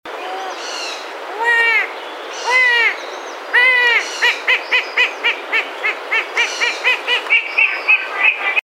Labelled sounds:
Cabot's Tragopan (Tragopan caboti)
- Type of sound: call
- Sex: male
- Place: Emei Feng, Fujian, China
- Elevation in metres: 1200
- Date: 2014-05-14 07:11
- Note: Same bird as XC186682